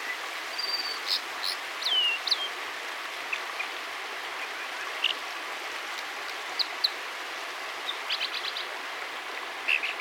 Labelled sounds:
American Dipper (Cinclus mexicanus)